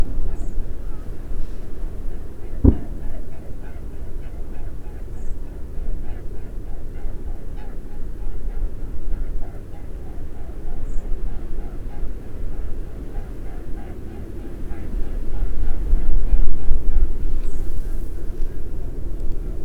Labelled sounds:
Mute Swan (Cygnus olor)
- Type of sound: wing beats
- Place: Ryedale District (near Helperthorpe), North Yorkshire, England, United Kingdom
- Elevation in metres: 90
- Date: 2018-01-17 09:06